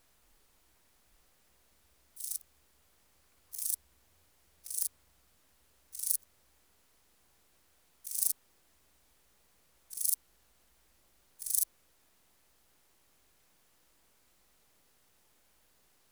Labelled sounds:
Common Straw Grasshopper (Euchorthippus declivus)
- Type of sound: calling song